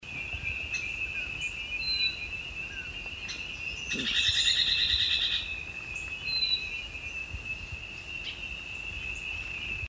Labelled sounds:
Smoky-brown Woodpecker (Leuconotopicus fumigatus)
- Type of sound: call
- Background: Pharomachrus fulgidus (song), Chlorophonia cyanea (calls)
- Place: Magdalena: San Lorenzo ridge, Sierra Nevada de Santa Marta, Colombia
- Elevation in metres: 2400
- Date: 2007-02-13 07:18
- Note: Humid forest. Krabbe (2008) cut 2. Tape reference: B 361